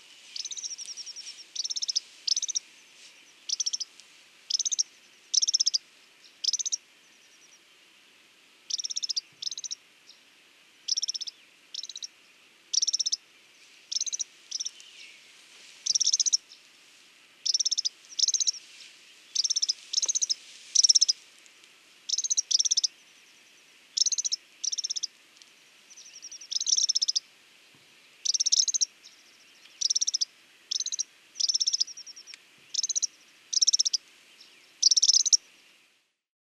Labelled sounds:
Pink-rumped Rosefinch (Carpodacus waltoni)
- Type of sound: call